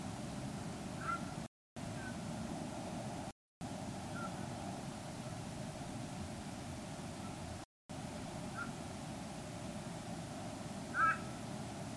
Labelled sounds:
Black-crowned Night Heron (Nycticorax nycticorax)
- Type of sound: nocturnal flight call
- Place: Great Britain (near Leeds), West Yorkshire, England, United Kingdom
- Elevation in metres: 110
- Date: 2022-06-18 23:30